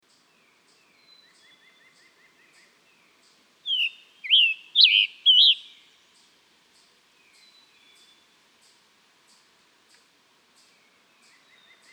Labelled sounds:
Scarlet Tanager (Piranga olivacea)
- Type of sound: song
- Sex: male
- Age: adult
- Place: Cider Mill Pond Trailhead (near Brookline), Hillsborough County, New Hampshire, United States
- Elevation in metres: 70
- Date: 2020-05-24 07:30